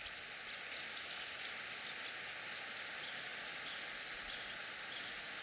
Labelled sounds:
Blyth's Pipit (Anthus godlewskii)
- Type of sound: flight call
- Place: Beijing, Peking University Campus, China
- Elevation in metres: 50
- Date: 2022-09-19 16:45
- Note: Flushed by a passer-by. Low-pass, high-pass and notch filtered